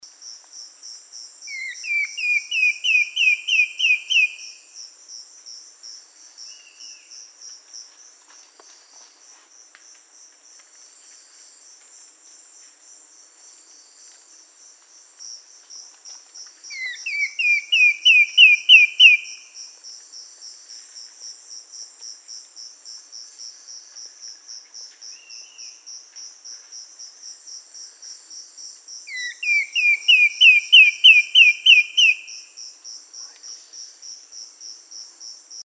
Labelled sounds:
Sooty Antbird (Percnostola fortis)
- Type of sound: song
- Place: Allpahuayo-Mishana Reserve, Loreto, Peru
- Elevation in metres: 150
- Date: 2009-12-27 12:00